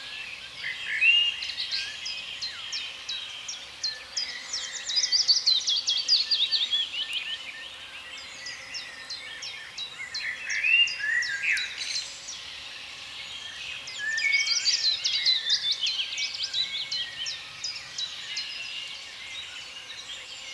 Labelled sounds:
Willow Warbler (Phylloscopus trochilus)